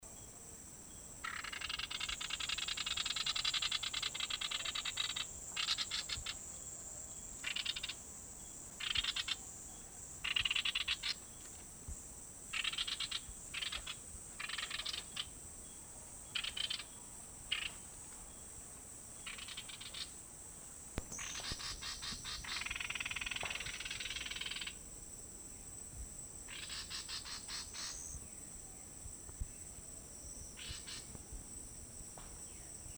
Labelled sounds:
Bay Wren (Cantorchilus nigricapillus)
- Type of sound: call
- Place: 20km NNE Pedro Vicente Maldonado, Imbabura, Ecuador
- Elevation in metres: 560
- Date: 1997-07-11 16:00
- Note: Alarm calls from one, then pair (after playback). About 1m up in patch of disturbed forest by fields